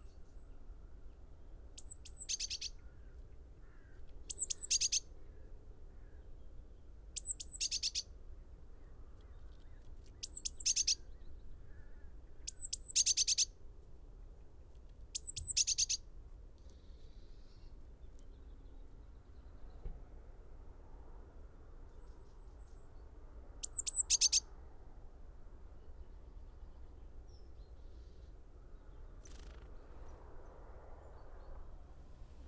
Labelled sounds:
Great Tit (Parus major)
- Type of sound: call